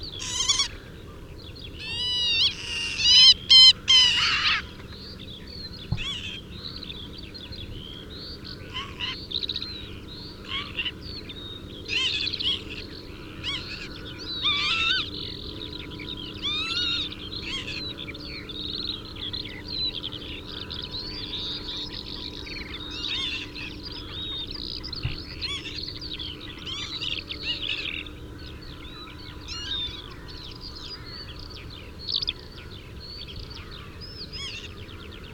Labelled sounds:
Northern Lapwing (Vanellus vanellus)